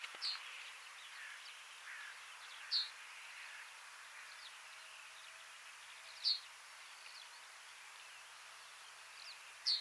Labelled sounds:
Yellowhammer (Emberiza citrinella)
- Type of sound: call
- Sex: male
- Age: adult
- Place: Ville-Houdlémont, Meurthe-et-Moselle, Grand Est, France
- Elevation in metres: 320
- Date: 2021-03-01 09:00